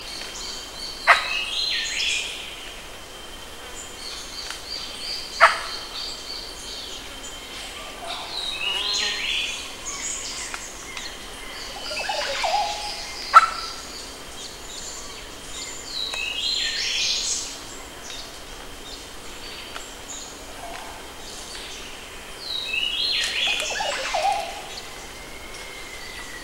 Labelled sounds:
Montezuma Oropendola (Psarocolius montezuma)
- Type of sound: call
- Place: La Jungla, Los Tuxtlas, Vera Cruz, Mexico
- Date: 2003-04-06 12:00
- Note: ID certainty 100%. (Archiv. tape 161 side B track 6 seq. A)